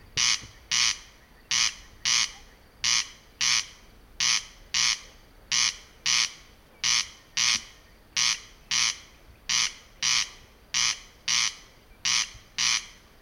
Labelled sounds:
Corn Crake (Crex crex)
- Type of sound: song
- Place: Gmina Białowieża (near Białowieża), hajnowski, podlaskie, Poland
- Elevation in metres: 160
- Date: 2019-05-27 22:30
- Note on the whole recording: The same bird as in the XC477482